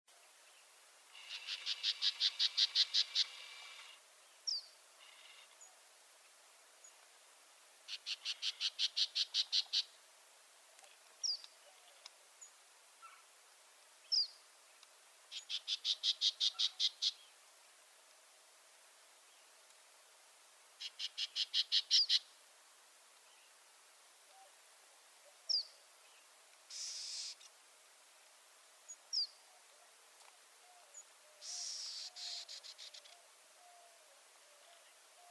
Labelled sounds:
Black-tailed Gnatcatcher (Polioptila melanura)
- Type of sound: call
- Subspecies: lucida
- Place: Arroyo Huatamote, near Percebu, Baja California, Mexico
- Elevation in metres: 100
- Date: 2008-05-08 05:40